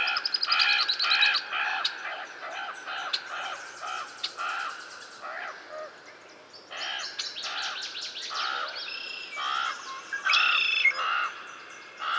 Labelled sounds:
Northern Raven (Corvus corax)
- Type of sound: call